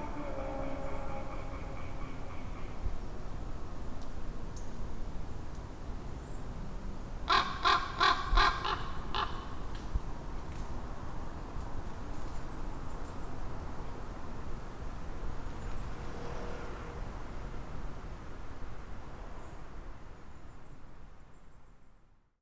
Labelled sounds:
Northern Raven (Corvus corax)
- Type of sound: call